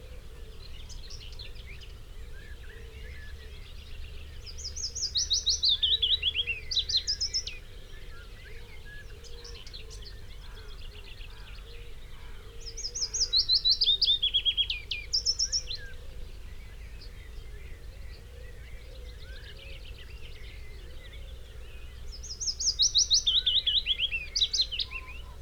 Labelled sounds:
Willow Warbler (Phylloscopus trochilus)
- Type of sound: song